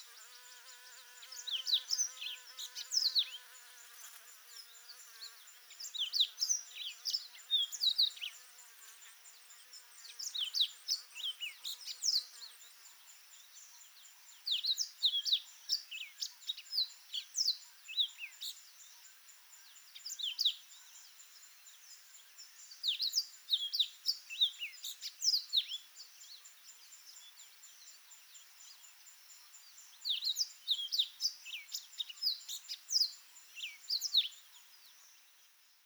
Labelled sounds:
Yellow-fronted Canary (Crithagra mozambica)
- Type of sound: song